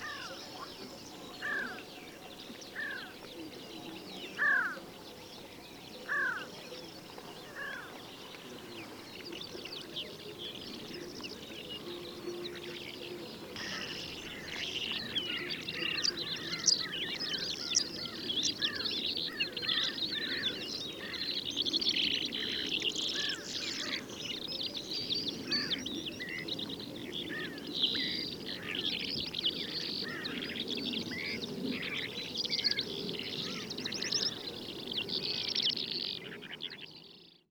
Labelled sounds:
Pin-tailed Sandgrouse (Pterocles alchata)
- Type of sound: call